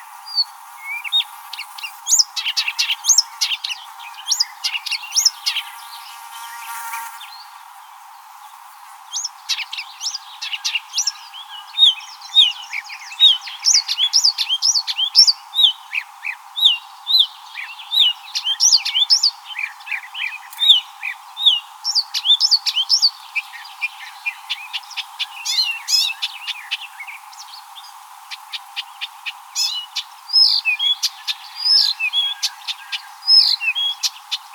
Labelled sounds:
Blyth's Reed Warbler (Acrocephalus dumetorum)
- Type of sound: song